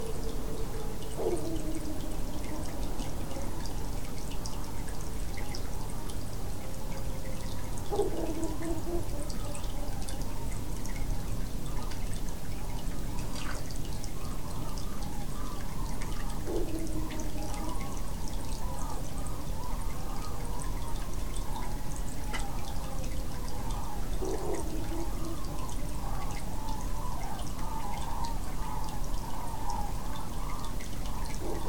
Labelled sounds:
Common Crane (Grus grus)
- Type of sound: flight call, nocturnal flight call
- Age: adult, juvenile
- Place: Casale Litta, Provincia di Varese, Lombardia, Italy
- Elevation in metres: 240
- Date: 2021-10-10 04:15
- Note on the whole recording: Several hundreds of individuals in nocturnal migration over the Palude Brabbia Natural Reserve